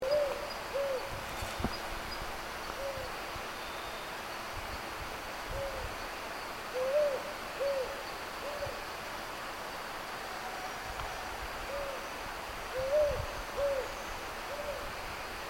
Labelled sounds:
Mindanao Hawk-Owl (Ninox spilocephala)
- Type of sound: song
- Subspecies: spilocephala
- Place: Mindanao; Zamboanga, Intake, Philippines
- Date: 2009-12-08
- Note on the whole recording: Previously published on AVoCet as AV8112. Certainty: 100%. ID determined by: not specifically indicated; recordist normally sees birds recorded and indicates if any question. GPS: estimate